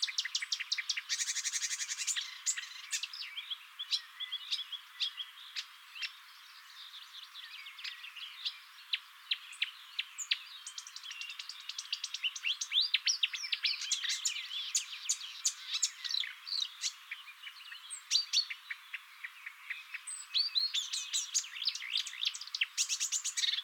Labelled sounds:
Marsh Warbler (Acrocephalus palustris)
- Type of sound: song